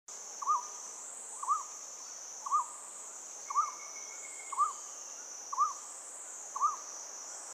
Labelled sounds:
Golden-throated Barbet (Psilopogon franklinii)
- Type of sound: song
- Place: Kanpetlet-Mindat Rd, Myanmar
- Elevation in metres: 2300
- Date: 2020-03-06 08:57